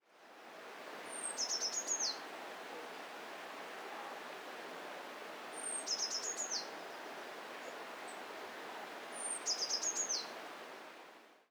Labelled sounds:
Eurasian Blue Tit (Cyanistes caeruleus)
- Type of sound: song
- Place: Gemeinde Thüringen (near Thüringen), Bludenz, Vorarlberg, Austria
- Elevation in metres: 700
- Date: 2023-01-28 11:00
- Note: 1 Bm in der Baumkrone, offenbar allein, Feldgehölz beim Thüringer Weiher aberrant ?